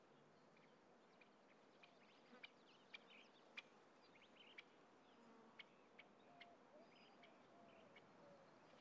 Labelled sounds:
Red-winged Blackbird (Agelaius phoeniceus)
- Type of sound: call
- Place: Coon Bluff, Maricopa Co., AZ, United States
- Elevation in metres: 420
- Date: 2015-04-29 08:00